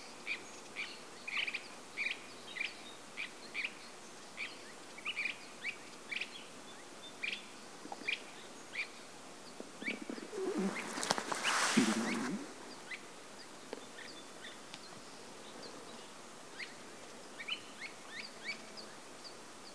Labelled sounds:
Nutting's Flycatcher (Myiarchus nuttingi)
- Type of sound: call